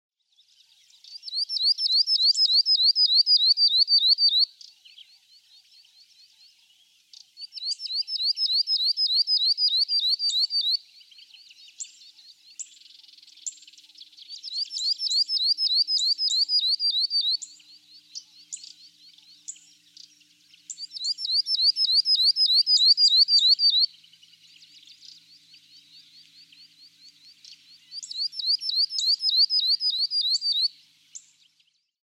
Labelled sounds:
Northern Grosbeak-Canary (Crithagra donaldsoni)
- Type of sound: song
- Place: South of Yabello, Ethiopia
- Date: 2015-12-15 8:00